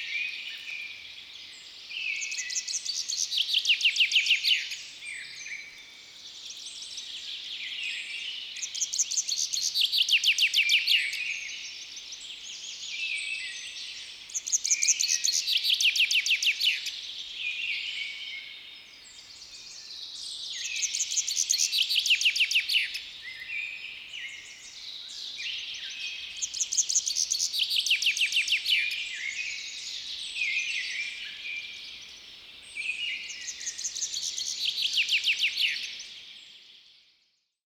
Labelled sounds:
Common Chaffinch (Fringilla coelebs)
- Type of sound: song